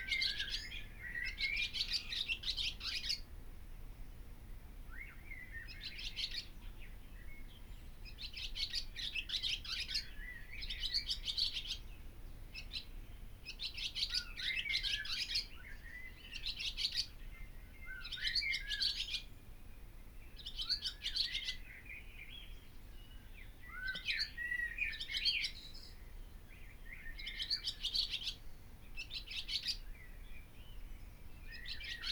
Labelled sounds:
Barn Swallow (Hirundo rustica)
- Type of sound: song